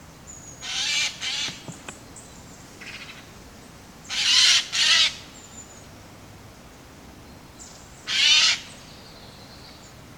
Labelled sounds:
Eurasian Jay (Garrulus glandarius)
- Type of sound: call
- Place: Broadland District (near Haveringland), Norfolk, England, United Kingdom
- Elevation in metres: 40
- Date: 2022-10-01 09:30